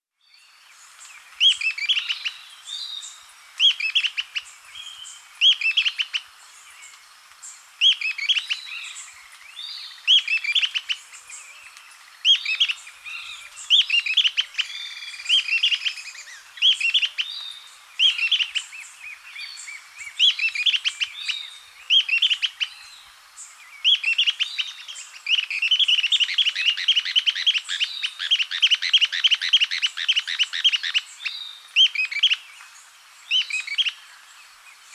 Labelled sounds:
Sooty-headed Tyrannulet (Phyllomyias griseiceps)
- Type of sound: song
- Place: Morro de Calzada, San Martín, Peru
- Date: 2008-01-01 06:20
- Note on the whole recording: ID certainty 100%. (Archiv. tape 524 side A track 72 seq. A)